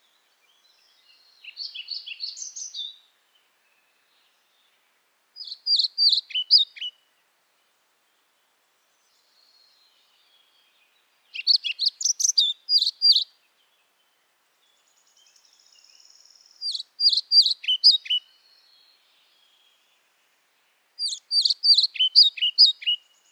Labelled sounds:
European Pied Flycatcher (Ficedula hypoleuca)
- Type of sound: song